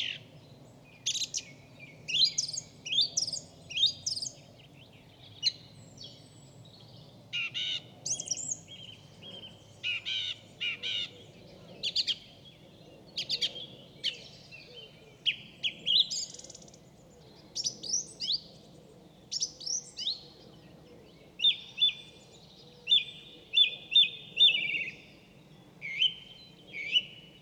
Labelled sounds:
Song Thrush (Turdus philomelos)
- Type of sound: song